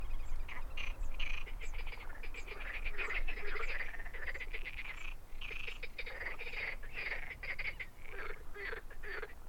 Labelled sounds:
Little Grebe (Tachybaptus ruficollis)
- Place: Arrondissement de Rochefort (near Saint-Denis-d'Oléron), Charente-Maritime, Nouvelle-Aquitaine, France
- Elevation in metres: 0
- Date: 2022-07-01 09:30